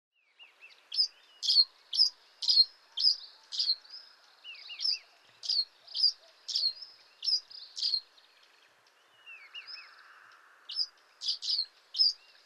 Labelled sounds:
Patagonian Sierra Finch (Phrygilus patagonicus)
- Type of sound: song
- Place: PN Puyehue-Aguas Calientes, X Región, Chile
- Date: 2018-12-03 08:00